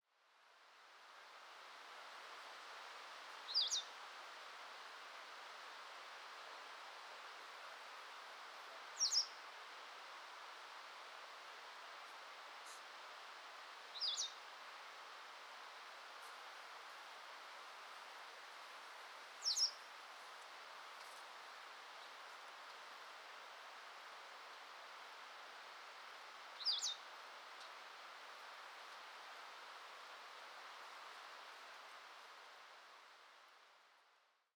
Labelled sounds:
White Wagtail (Motacilla alba)
- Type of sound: call
- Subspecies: personata
- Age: adult
- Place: Umarak, Darvoz, Gorno-Badakhshan Autonomous Province, Tajikistan
- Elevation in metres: 1400
- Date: 2022-06-19 15:30